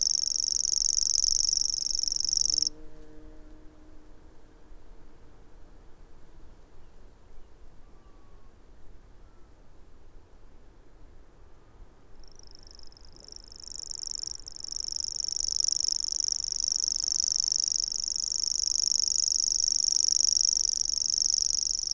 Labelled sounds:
Common Grasshopper Warbler (Locustella naevia)
- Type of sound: song